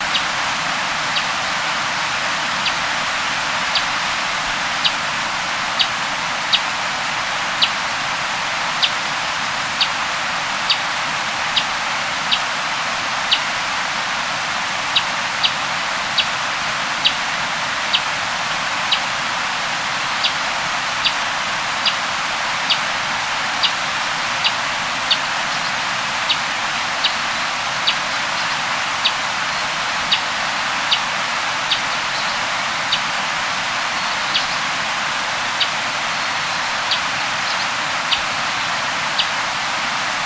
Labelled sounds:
Martens's Warbler (Phylloscopus omeiensis)
- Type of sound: call
- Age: adult
- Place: Tang Jia He Nature Reserve, Sichuan, China
- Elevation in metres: 2500
- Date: 2016-05-20 11:00